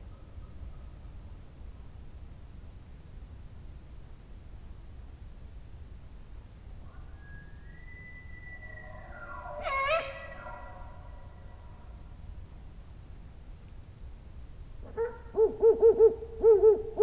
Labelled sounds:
Great Horned Owl (Bubo virginianus)